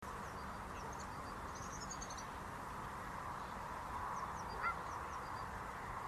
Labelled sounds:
Barn Swallow (Hirundo rustica)
- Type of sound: flight call
- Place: Genneper Parken, Eindhoven, Noord-Brabant, Netherlands
- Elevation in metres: 20
- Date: 2019-04-20 12:17